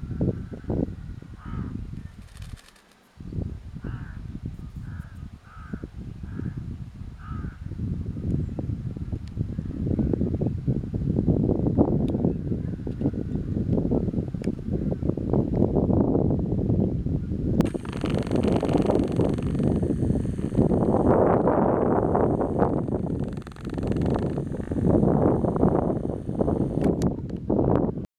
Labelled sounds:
Rook (Corvus frugilegus)
- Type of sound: flight call